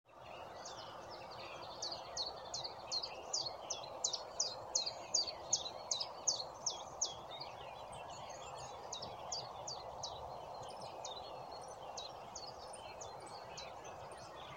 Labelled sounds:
Common Chiffchaff (Phylloscopus collybita)
- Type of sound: song
- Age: adult
- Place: Prnjavor, Općina Oprisavci, Brodsko-posavska županija, Croatia
- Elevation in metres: 80
- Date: 2021-03-14 07:00